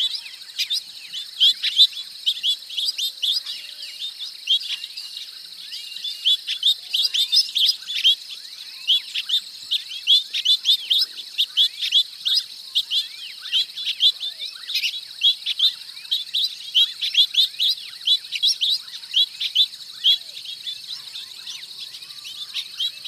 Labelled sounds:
Rufous-throated Honeyeater (Conopophila rufogularis)
- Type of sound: song